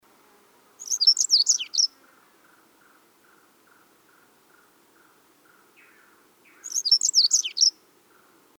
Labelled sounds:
Hellmayr's Pipit (Anthus hellmayri)
- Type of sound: song
- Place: Road to Pedra do Baú, Campos do Jordão, SP, Brazil
- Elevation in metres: 1700
- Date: 2002-04-03 09:46
- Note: on top of tree, c.7-8m up at forest edge